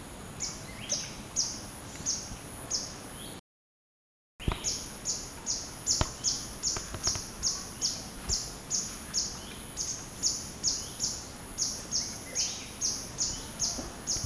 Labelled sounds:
Grey-headed Canary-flycatcher (Culicicapa ceylonensis)
- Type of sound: call
- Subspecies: calochrysea
- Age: adult
- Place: Sai Yok, Sai Yok District, Kanchanaburi, Thailand
- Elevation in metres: 90
- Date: 2022-02-05 18:00